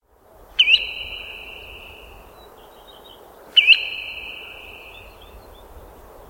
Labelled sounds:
Spotted Redshank (Tringa erythropus)
- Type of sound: call
- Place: Kuusamo, Koillismaa, Northern Ostrobothnia, Finland
- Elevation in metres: 260
- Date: 2008-06-03 07:00